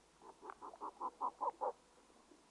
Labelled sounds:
Short-eared Owl (Asio flammeus)
- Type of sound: alarm call
- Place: Lawki Swamp, Biebrza NP, Gm. Trzcianne, moniecki, podlaskie, Poland
- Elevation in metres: 100
- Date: 2020-06-23 0:50